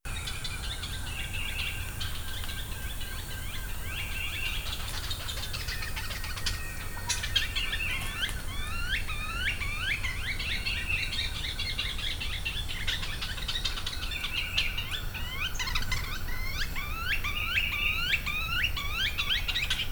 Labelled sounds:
Northern Barred Woodcreeper (Dendrocolaptes sanctithomae)
- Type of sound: song
- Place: Pipeline Road, Soberania National Park, Panama
- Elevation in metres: 50
- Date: 2017-04-05 08:57
- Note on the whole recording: Bird was singing softly while clinging to a tree about 4 m from the ground. I caught up to it and started recording as it was about 5 m from me. It sang for a few minutes, then flew away at 3:45. I caught up to it again and started recording (spliced here) at 3:50; it sang for a bit then flew off again